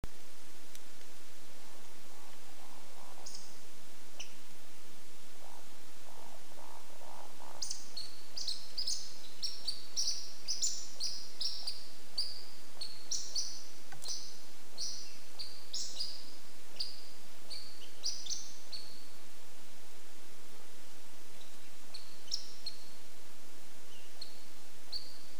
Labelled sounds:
Eurasian Woodcock (Scolopax rusticola)
- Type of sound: call
- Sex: male
- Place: Val-de-Travers, Val-de-Travers, Neuchâtel, Switzerland
- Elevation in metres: 1100
- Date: 2017-06-12 04:30